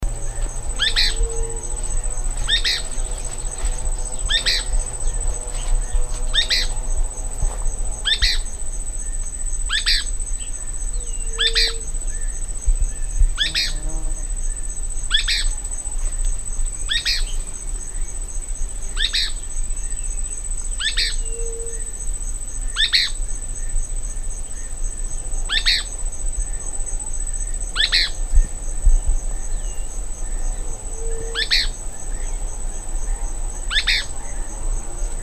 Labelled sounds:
Pale-breasted Spinetail (Synallaxis albescens)
- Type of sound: song
- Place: RNA El Paujil, Serrania de las Quinchas, Santander, Colombia
- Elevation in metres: 200
- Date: 2007-06-12 16:48